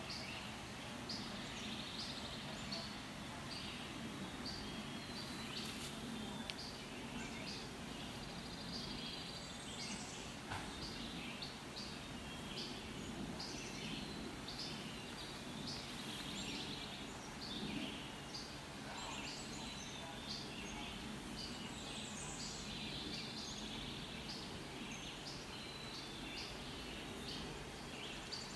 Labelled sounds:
Least Flycatcher (Empidonax minimus)
- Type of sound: call